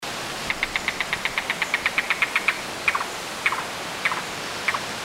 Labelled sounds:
Yellow-billed Cuckoo (Coccyzus americanus)
- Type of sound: song
- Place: Chota Wildlife Refuge, Tennessee, United States
- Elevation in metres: 260
- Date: 2013-05-23 17:00